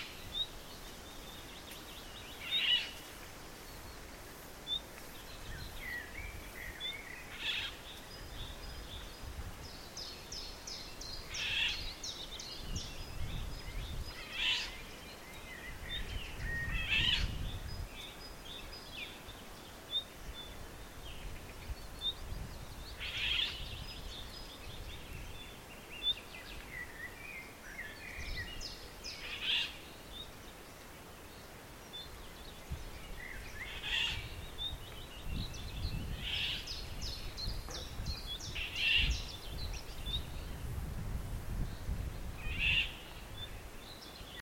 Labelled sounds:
Eurasian Golden Oriole (Oriolus oriolus)
- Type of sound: call